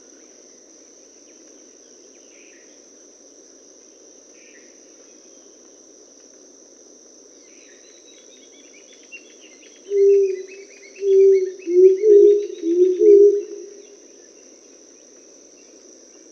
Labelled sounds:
Green-billed Coucal (Centropus chlororhynchos)
- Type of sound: song